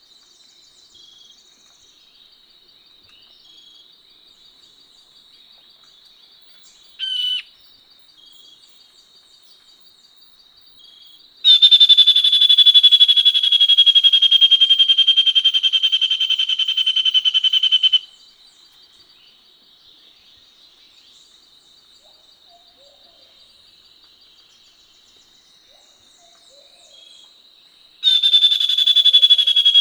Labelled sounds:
Wing-banded Wren (Microcerculus bambla)
- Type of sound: song??